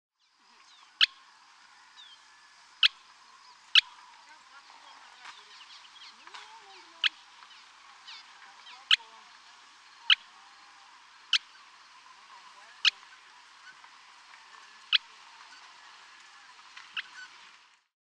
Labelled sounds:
African Goshawk (Accipiter tachiro)
- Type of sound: call
- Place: Chabilikila area, Luapula province, Zambia
- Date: 2016-09-21 06:30